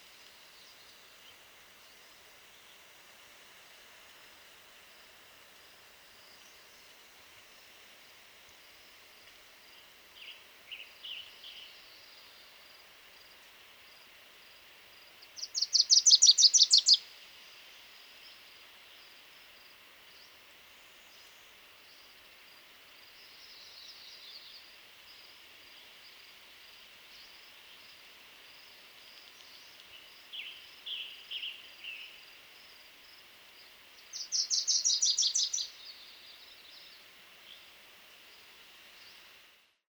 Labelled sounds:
Wilson's Warbler (Cardellina pusilla)
- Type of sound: song